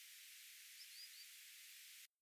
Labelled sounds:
Common Sandpiper (Actitis hypoleucos)
- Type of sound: call, flight call, nocturnal flight call
- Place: Ambazac, Haute-Vienne, Nouvelle-Aquitaine, France
- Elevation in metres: 380
- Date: 2021-04-29 05:30